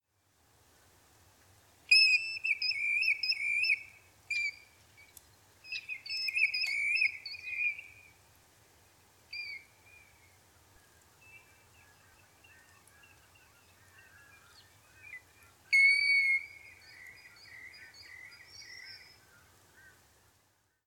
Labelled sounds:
European Golden Plover (Pluvialis apricaria)
- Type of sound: call, song
- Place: Ammarnas, Swedish Lapland, Sweden
- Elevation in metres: 420
- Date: 2020-05-31 22:00